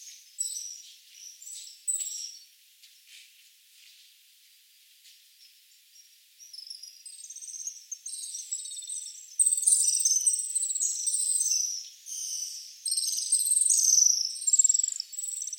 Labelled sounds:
Little Swift (Apus affinis)
- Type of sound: flight call